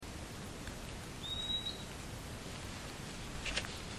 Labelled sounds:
Southern Beardless Tyrannulet (Camptostoma obsoletum)
- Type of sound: call
- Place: Banhado do Maçarico region, Rio Grande, Rio Grande do Sul, Brazil
- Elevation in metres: 18
- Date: 2012-06-12 09:00